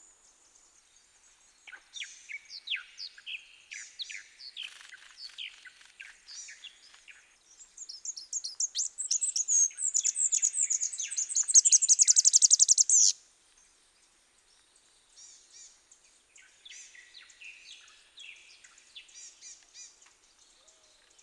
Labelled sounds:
Western Spindalis (Spindalis zena)
- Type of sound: song